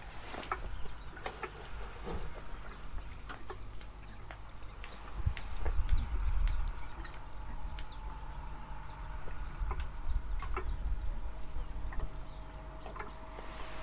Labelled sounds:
Apolinar's Wren (Cistothorus apolinari)
- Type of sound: song